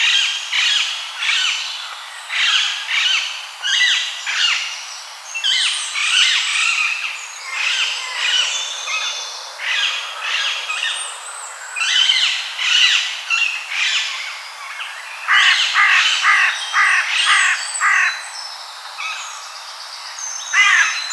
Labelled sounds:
Alexandrine Parakeet (Psittacula eupatria)
- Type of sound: call, song
- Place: Jette, Bruxelles, Belgium
- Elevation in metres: 50
- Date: 2018-05-30 10:37
- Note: Habitat: old forest fragment in urban environment. Known breeding location of this species